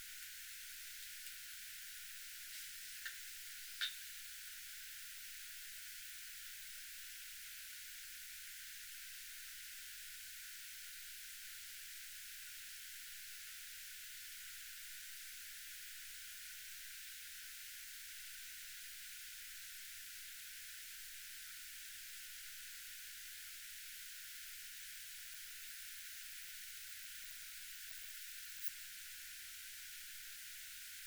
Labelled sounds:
Odontura glabricauda
- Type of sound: calling song